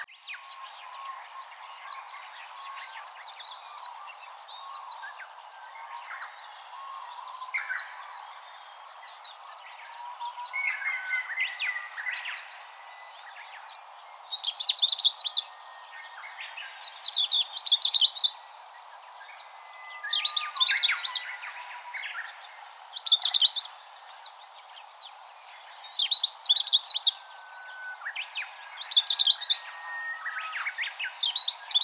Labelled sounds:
Long-tailed Rosefinch (Carpodacus sibiricus)
- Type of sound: call, song
- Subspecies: sanguinolentus
- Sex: male
- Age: adult
- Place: Hamanaka, Akkeshi District, Hokkaido, Japan
- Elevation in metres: 10
- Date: 2019-05-23 06:55
- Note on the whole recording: first call, song at 00:14.3